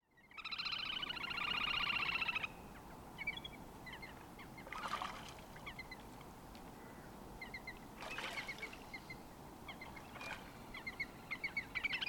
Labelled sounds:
Little Grebe (Tachybaptus ruficollis)
- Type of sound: call
- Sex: female, male
- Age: adult
- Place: Oxford Island, Lough Neagh, Co. Armagh, Northern Ireland, United Kingdom
- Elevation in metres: 10
- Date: 2021-12-23 12:30
- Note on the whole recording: Calls from two birds that just chased off two others, presumably a pair